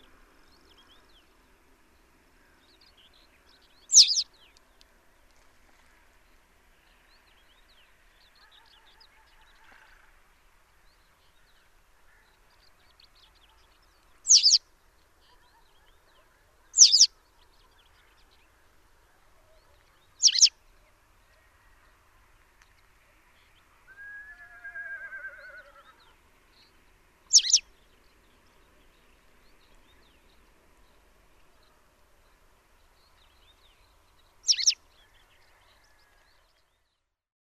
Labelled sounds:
White Wagtail (Motacilla alba)
- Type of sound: call